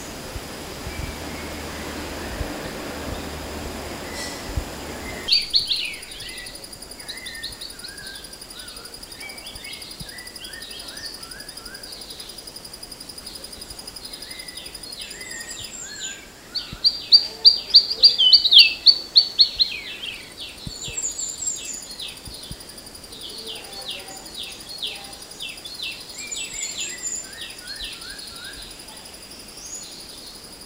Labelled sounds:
Temminck's Babbler (Pellorneum pyrrogenys)